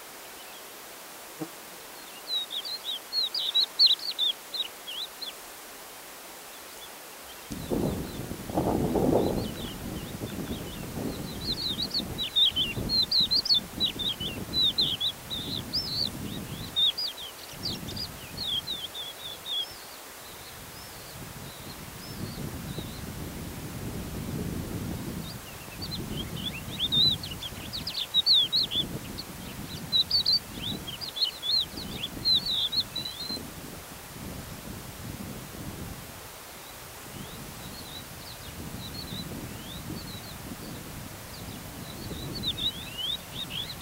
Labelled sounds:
Crested Lark (Galerida cristata)
- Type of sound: song